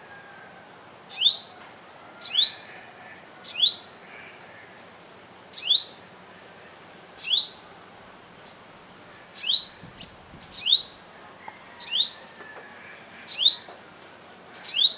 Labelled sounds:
Olive-backed Sunbird (Cinnyris jugularis)
- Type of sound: call